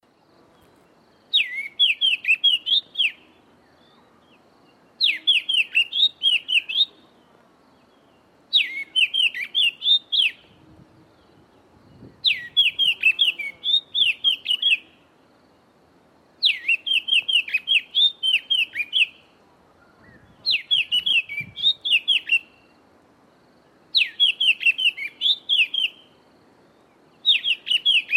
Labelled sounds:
White-browed Scrub Robin (Cercotrichas leucophrys)
- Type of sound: song
- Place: Somerset East, Western District, Eastern Cape, South Africa
- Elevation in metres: 600
- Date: 2018-01-10 08:30
- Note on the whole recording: Bird seen and heard singing from the other side of a small bush. It was not aware of my presence so I could get up close. Recorded in mid summer in the early morning